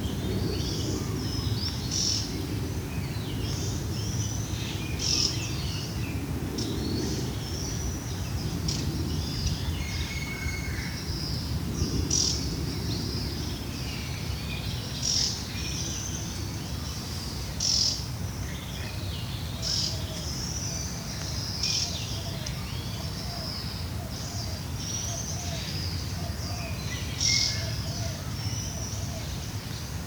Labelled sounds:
Taiga Flycatcher (Ficedula albicilla)
- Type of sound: call